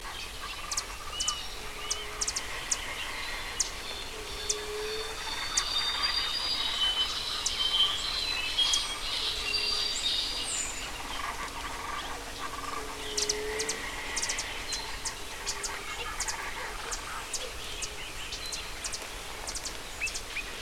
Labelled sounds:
Lucifer Sheartail (Calothorax lucifer)
- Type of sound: call
- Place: El Jacal de San Antonio area, Colima, Mexico
- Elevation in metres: 1000
- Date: 2002-03-27 08:00
- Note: ID certainty 80%. (Archiv. tape 142 side B track 14 seq. A)